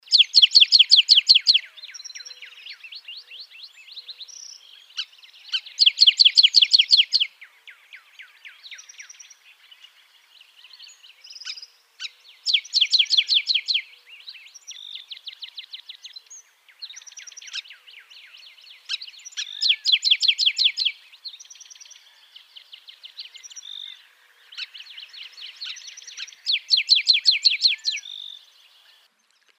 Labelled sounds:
Canyon Towhee (Melozone fusca)
- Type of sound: song
- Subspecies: mesoleuca
- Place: Portal, Arizona, United States
- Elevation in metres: 1400
- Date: 2015-04-25 05:20
- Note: first song possibly a fragment; on this date, individual no 1, 2nd recording